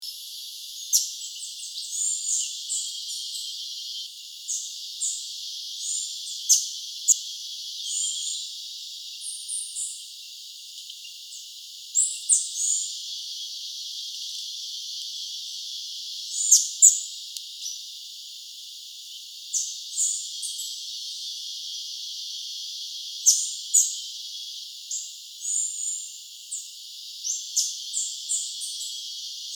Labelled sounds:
Yellow-green Tanager (Bangsia flavovirens)
- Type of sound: call
- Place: Trail to the Rio Mira 4 km. west of Alto Tambo, Esmeraldas, Ecuador
- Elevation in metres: 500
- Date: 2008-01-20 10:00